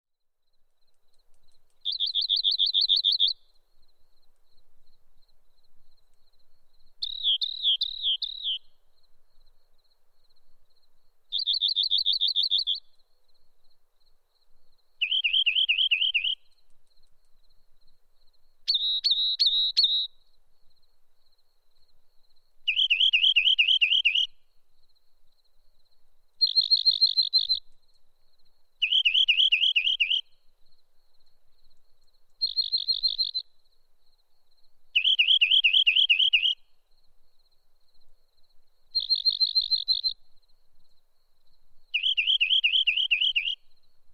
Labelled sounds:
Rock Wren (Salpinctes obsoletus)
- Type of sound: song
- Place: Little Firehole Road, Flaming Gorge NRA, Wyoming, United States
- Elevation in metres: 1645
- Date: 2008-06-28 21:09